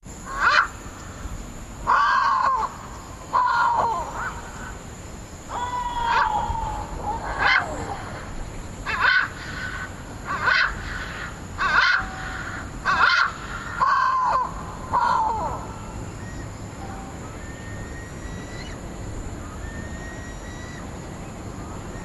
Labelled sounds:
Grey-headed Fish Eagle (Haliaeetus ichthyaetus)
- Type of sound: call
- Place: Little Guilin Park, Singapore
- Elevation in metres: 40
- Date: 2011-02-13
- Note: Note echo from cliff walls